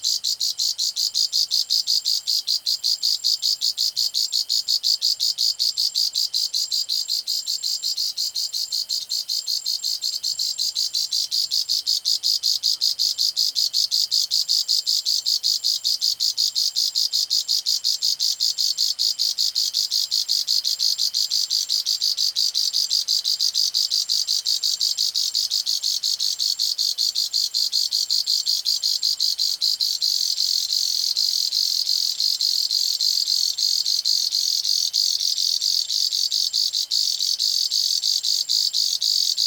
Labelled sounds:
Hexacentrus fuscipes
- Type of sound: calling song